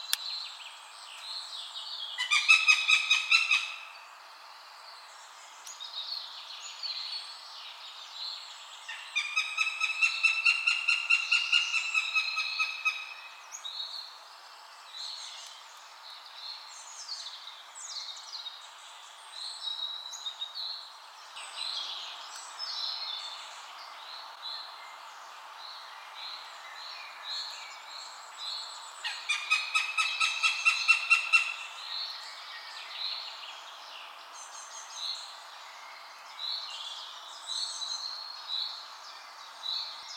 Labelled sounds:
Northern Goshawk (Accipiter gentilis)
- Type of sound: call